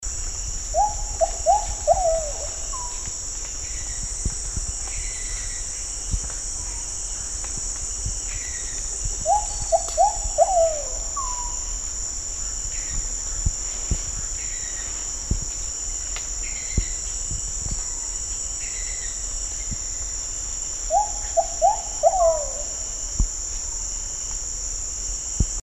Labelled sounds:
Plumbeous Pigeon (Patagioenas plumbea)
- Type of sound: song
- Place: Brazil Itaituba, Para, Brazil
- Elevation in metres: 70
- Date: 2012-10-10 09:00